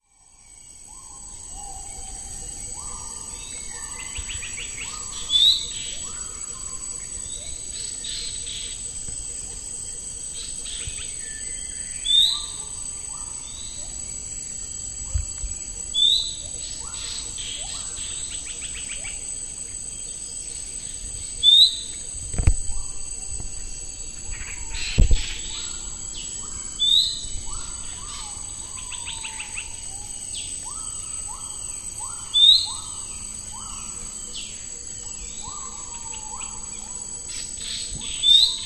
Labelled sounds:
Malayan Black-capped Babbler (Pellorneum nigrocapitatum)
- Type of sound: call
- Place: Panti Bird Sanctuary, Johor, Malaysia
- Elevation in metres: 30
- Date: 2014-08-01 09:00
- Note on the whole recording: Small flock feeding on ground just off Bunker trail. Fluffy-backed Tit-Babblers also present in same loose flock